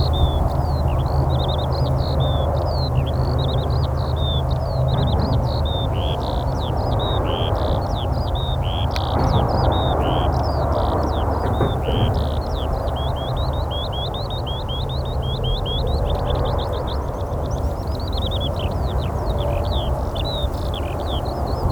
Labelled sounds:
Eurasian Skylark (Alauda arvensis)
- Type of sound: song